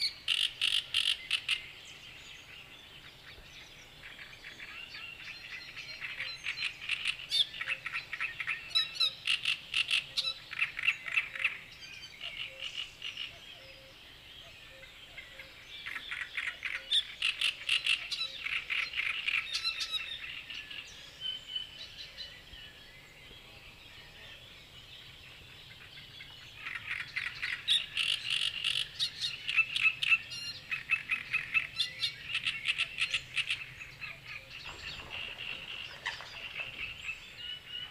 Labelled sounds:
Great Reed Warbler (Acrocephalus arundinaceus)
- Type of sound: song